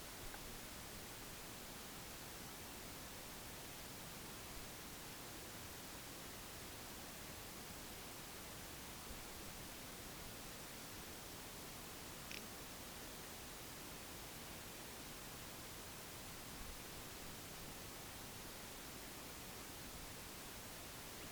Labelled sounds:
Little Bustard (Tetrax tetrax)
- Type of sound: song